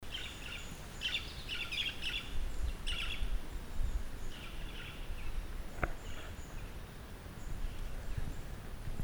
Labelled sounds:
Brown-hooded Parrot (Pyrilia haematotis)
- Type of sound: song
- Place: Pipeline Road, Soberania National Park, Panama
- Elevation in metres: 70
- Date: 2017-03-03 11:26
- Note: Two Brown-hooded Parrots flying overhead. This is a typical detection of this species in the Pipeline Road area